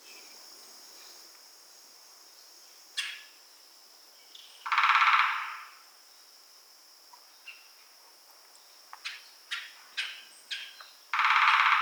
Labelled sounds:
Red-bellied Woodpecker (Melanerpes carolinus)
- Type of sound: call, drumming
- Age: adult
- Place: Fort Drum Marsh, Indian River County, Florida, United States
- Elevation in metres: 20
- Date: 2020-02-20 09:00
- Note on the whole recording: Bird perched unseen in a tree in a swamp